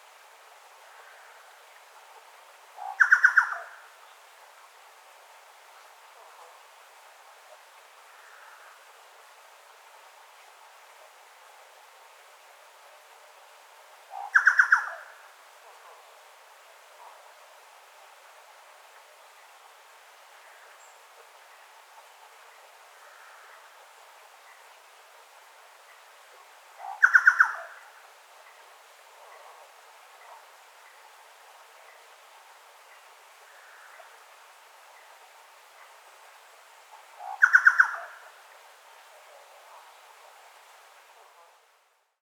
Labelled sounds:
Chucao Tapaculo (Scelorchilus rubecula)
- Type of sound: song